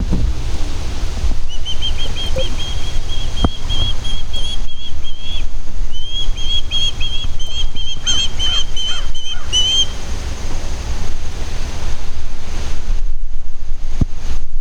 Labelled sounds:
Western Osprey (Pandion haliaetus)
- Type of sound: call
- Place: Rapid River Boat Launch, Masonville Township (near Rapid River), Delta County, Michigan, United States
- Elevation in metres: 180
- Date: 2022-09-02 07:00